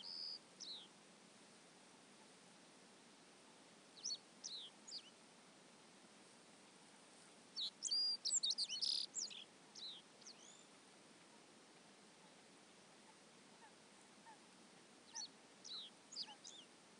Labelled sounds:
Common Reed Bunting (Emberiza schoeniclus)
- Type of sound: song